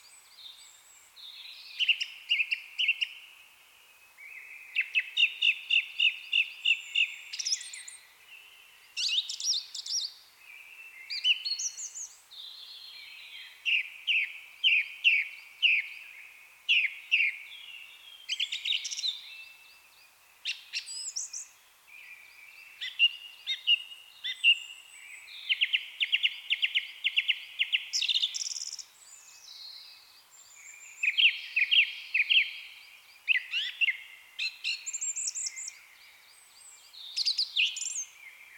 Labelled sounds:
Song Thrush (Turdus philomelos)
- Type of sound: song